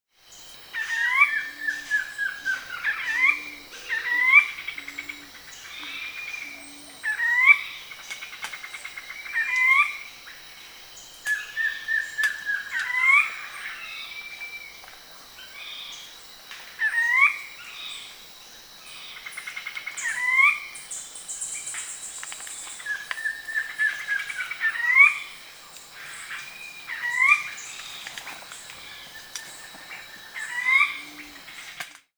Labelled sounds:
Ruddy Foliage-gleaner (Clibanornis rubiginosus)
- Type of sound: song
- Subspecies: brunnescens
- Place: Wildsumaco, 5km NW Guagua Sumaco, Napo, Ecuador
- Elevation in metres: 1450
- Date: 2011-03-05 9:50